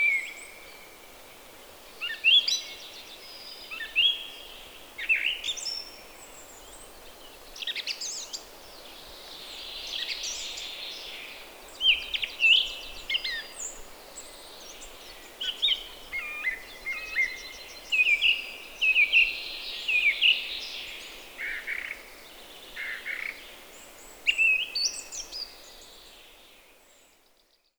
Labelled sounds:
Song Thrush (Turdus philomelos)
- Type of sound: song